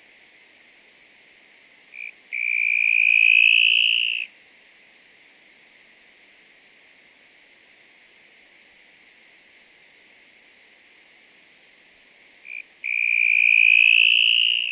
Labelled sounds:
Stripe-headed Antpitta (Grallaria andicolus)
- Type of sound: song